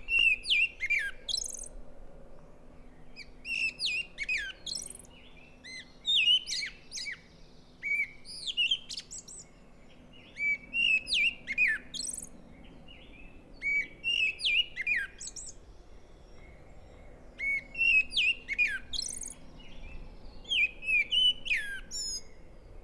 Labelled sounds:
Great Thrush (Turdus fuscater)
- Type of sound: call